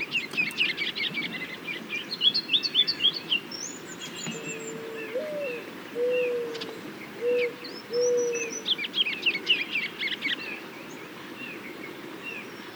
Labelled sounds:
Ruby-crowned Kinglet (Corthylio calendula)
- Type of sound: song